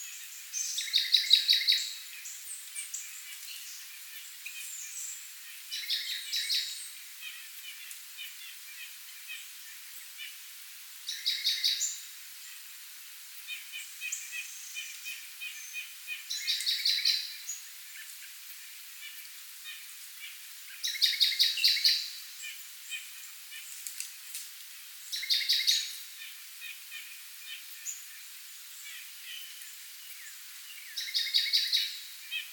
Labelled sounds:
Northern Cardinal (Cardinalis cardinalis)
- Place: Hendrix Habitat - Fairview, Williamson County, Tennessee, United States
- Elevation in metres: 260
- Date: 2020-10-01 07:00